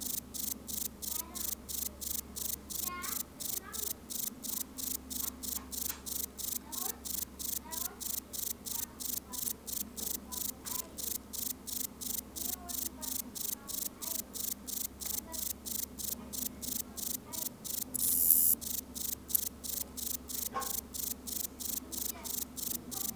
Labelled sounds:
Grey Bush-Cricket (Platycleis albopunctata)
- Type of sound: calling song